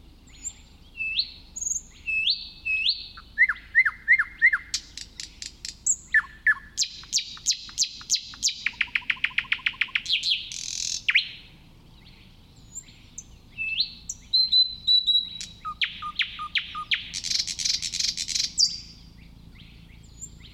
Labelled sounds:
Thrush Nightingale (Luscinia luscinia)
- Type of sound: song